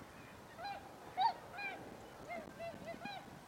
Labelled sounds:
Tundra Swan (Cygnus columbianus)
- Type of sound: flight call
- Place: Bornem, Antwerpen, Vlaanderen, Belgium
- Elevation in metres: 0
- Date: 2017-11-11 14:00